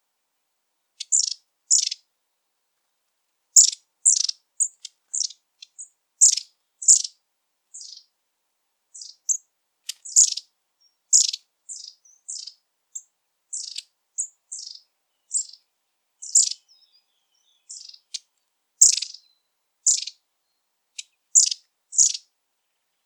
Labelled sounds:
Long-tailed Tit (Aegithalos caudatus)
- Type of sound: call
- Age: adult
- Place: Arrondissement d'Aix-en-Provence (near Le Puy-Sainte-Réparade), France
- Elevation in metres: 400
- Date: 2022-03-07 09:00